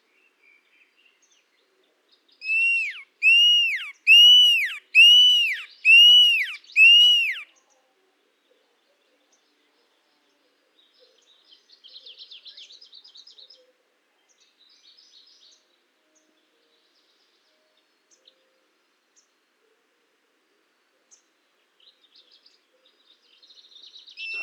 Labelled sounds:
Chinese Babax (Pterorhinus lanceolatus)
- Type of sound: song